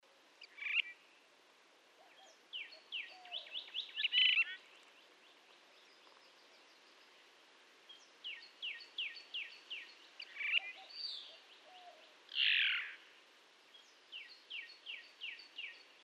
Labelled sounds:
Phainopepla (Phainopepla nitens)
- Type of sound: call
- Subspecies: lepida
- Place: Portal, Arizona, United States
- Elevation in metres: 1400
- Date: 2015-05-30 05:38
- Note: adult male from the top of a dead agave stalk